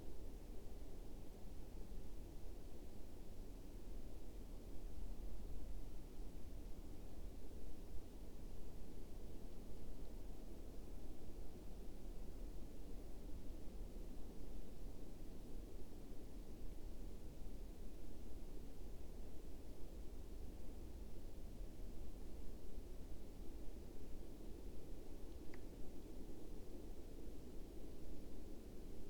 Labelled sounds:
Great Grey Owl (Strix nebulosa)
- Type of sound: song